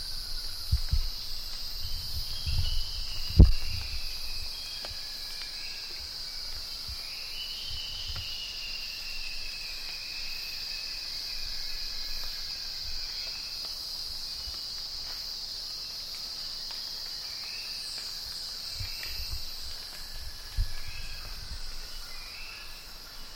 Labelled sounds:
Strong-billed Woodcreeper (Xiphocolaptes promeropirhynchus)
- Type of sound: song